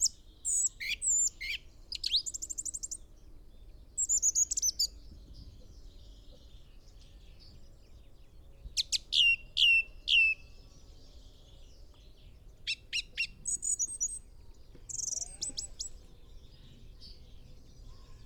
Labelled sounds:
Song Thrush (Turdus philomelos)
- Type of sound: song